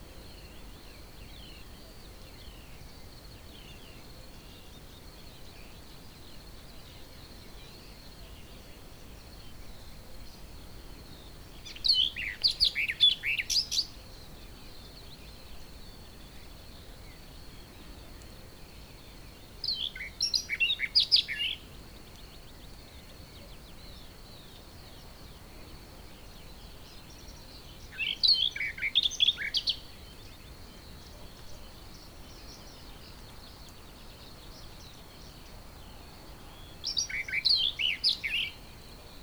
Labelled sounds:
Barred Warbler (Curruca nisoria)
- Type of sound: song